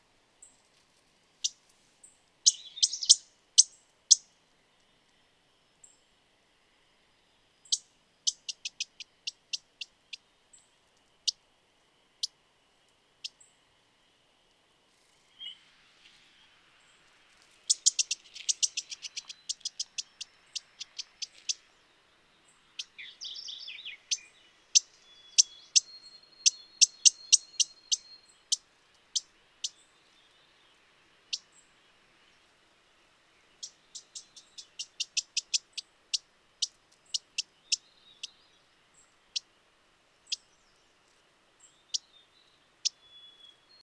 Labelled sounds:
Mourning Warbler (Geothlypis philadelphia)
- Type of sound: call